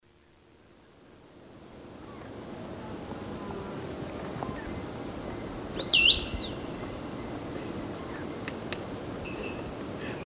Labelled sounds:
Dusky Piha (Lipaugus fuscocinereus)
- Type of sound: call
- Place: Zamora-Chinchipe: Reserva Tapichalaca, Ecuador
- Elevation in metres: 2570
- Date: 2006-09-16 17:00